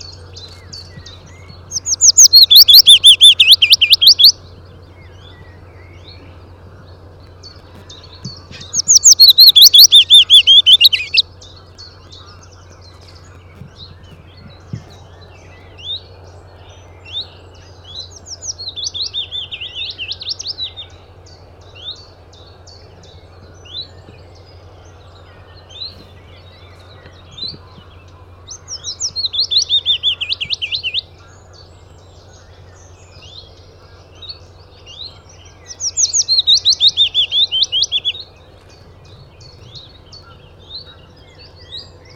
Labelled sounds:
Willow Warbler (Phylloscopus trochilus)
- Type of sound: song